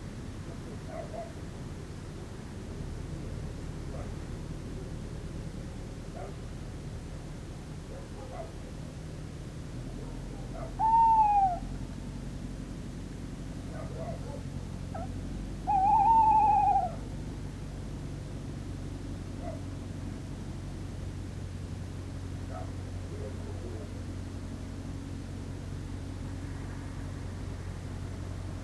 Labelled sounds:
Tawny Owl (Strix aluco)
- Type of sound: song